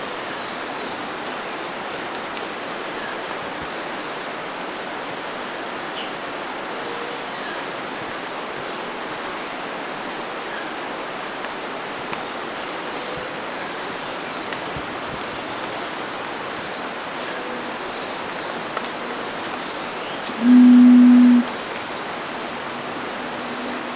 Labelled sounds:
Long-wattled Umbrellabird (Cephalopterus penduliger)
- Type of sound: display